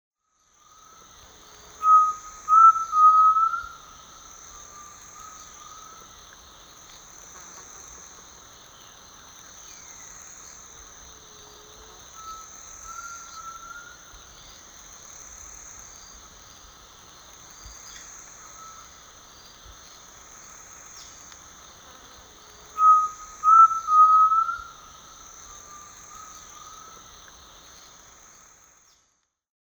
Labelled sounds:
Undulated Tinamou (Crypturellus undulatus)
- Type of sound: songs
- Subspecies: yapura
- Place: Sucumbíos: 'La Selva Jungle Lodge', n bank Río Napo, Ecuador
- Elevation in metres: 220